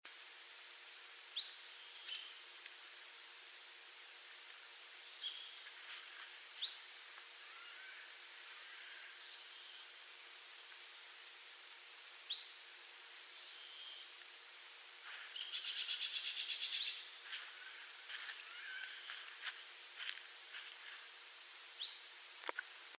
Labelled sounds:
Cordilleran Flycatcher (Empidonax occidentalis)
- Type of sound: song
- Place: South Fork Cave Creek Canyon, Chiricahua Mountains, Cochise County, Arizona, United States
- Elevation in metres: 1700
- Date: 1990-07-03
- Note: Natural daytime song from a bird in semi-humid sycamore-oak-juniper-pine vegetation near creek